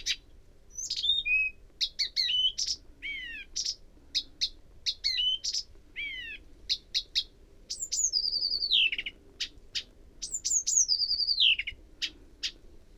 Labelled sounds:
Blyth's Reed Warbler (Acrocephalus dumetorum)